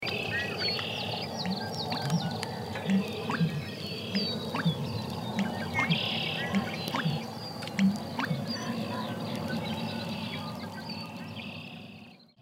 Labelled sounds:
American Bittern (Botaurus lentiginosus)
- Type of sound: song
- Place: Cheyenne Bottoms, Barton County, Kansas, United States
- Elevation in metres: 550
- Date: 2017-05-10 20:19
- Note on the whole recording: Extended cut of song from bird well-hidden in berm reeds along inlet canal. Multiple silence gaps bridged, some spanning 20 seconds with others as much as nearly 2 minutes. Noise below 100 Hz filtered out